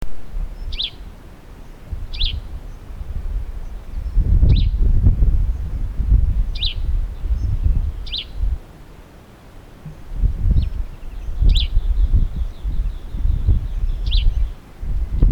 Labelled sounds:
Plain-backed Sparrow (Passer flaveolus)
- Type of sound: call
- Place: Yinmabin (near Damapala), Yinmarbin, Sagaing Region, Myanmar
- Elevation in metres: 190
- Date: 2012-02-04 09:00